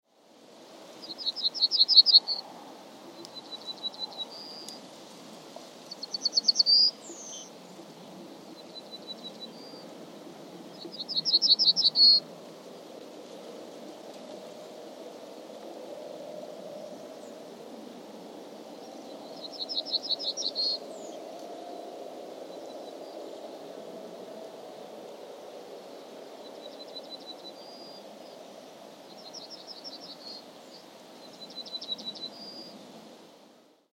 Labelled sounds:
Yellowhammer (Emberiza citrinella)
- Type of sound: song
- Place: Coto Vello, As Rabadeiras, Forcarei, Galicia, Spain
- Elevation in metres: 700
- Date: 2022-02-28 12:00